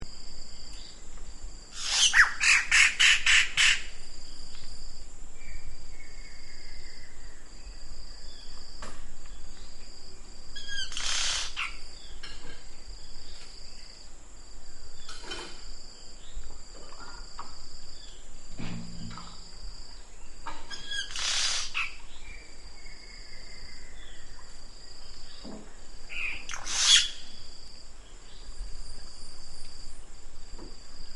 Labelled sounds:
Yellow-rumped Cacique (Cacicus cela)
- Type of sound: song
- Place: Manu Learning Center, Madre de Dios, Peru
- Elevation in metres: 500
- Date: 2011-07-13 14:25